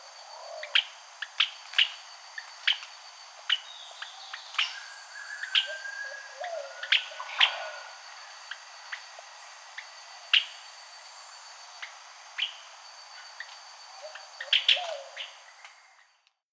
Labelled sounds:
Western Fire-eye (Pyriglena maura)
- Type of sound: call
- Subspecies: castanoptera
- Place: Wild Sumaco, Napo, Ecuador
- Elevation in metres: 1700
- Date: 2017-10-19 08:00